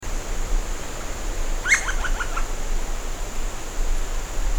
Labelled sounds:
Kaempfer's Woodpecker (Celeus obrieni)
- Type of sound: drumming, song
- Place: Grajaú, Maranhão, Brazil
- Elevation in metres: 260
- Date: 2012-06-13 09:00